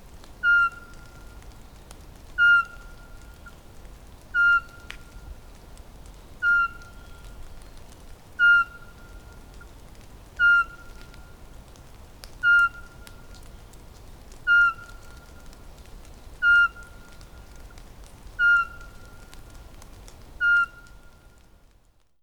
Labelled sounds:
Eurasian Pygmy Owl (Glaucidium passerinum)
- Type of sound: song